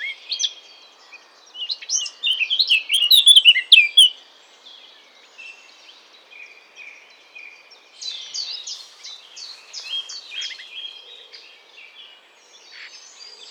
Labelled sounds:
Eurasian Blackcap (Sylvia atricapilla)